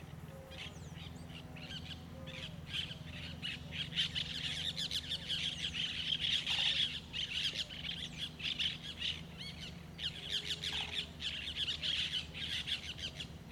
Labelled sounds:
Orange-fronted Parakeet (Eupsittula canicularis)
- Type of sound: call
- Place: San Antonio de Oriente, Departamento de Francisco Morazán, Honduras
- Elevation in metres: 750
- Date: 2016-12-29 07:40